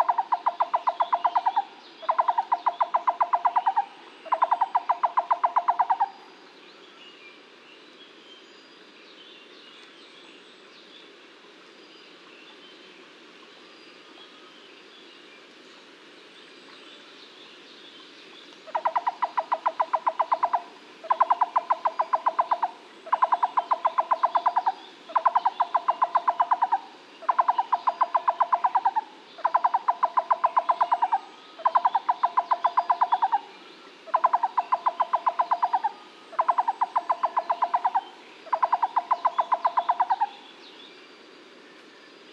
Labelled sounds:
Chinese Barbet (Psilopogon faber)
- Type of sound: song